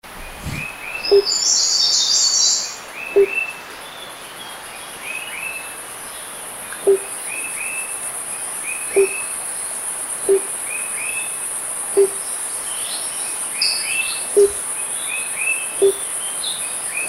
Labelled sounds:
Short-legged Ground Roller (Brachypteracias leptosomus)
- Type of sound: song
- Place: Chez Arol, Masoala NP, Madagascar
- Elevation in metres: 200
- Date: 2013-12-08 11:00